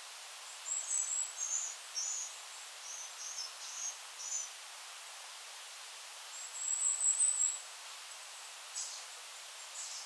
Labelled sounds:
Goldcrest (Regulus regulus)